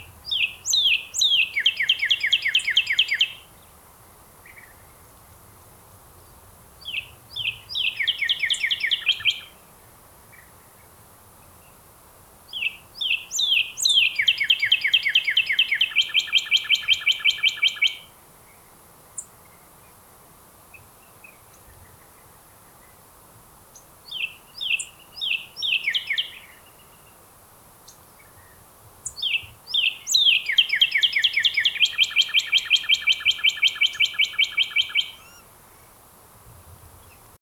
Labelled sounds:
Northern Cardinal (Cardinalis cardinalis)
- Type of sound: song